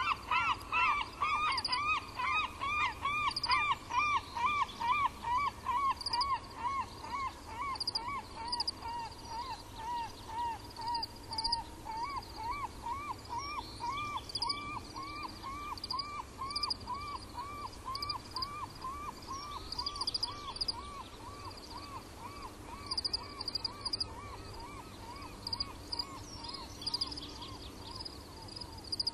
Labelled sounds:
Glaucous-winged Gull (Larus glaucescens)
- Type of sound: call